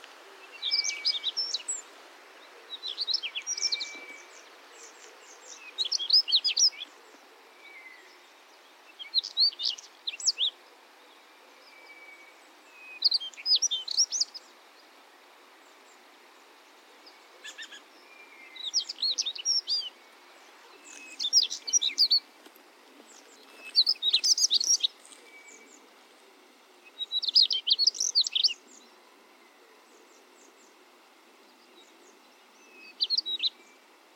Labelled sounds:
Daurian Redstart (Phoenicurus auroreus)
- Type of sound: song
- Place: Gumi, Gyeongsangbuk-do, South Korea
- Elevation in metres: 80
- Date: 2017-04-16 07:30